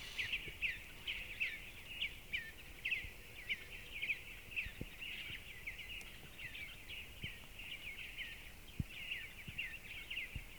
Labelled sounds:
Western Bluebird (Sialia mexicana)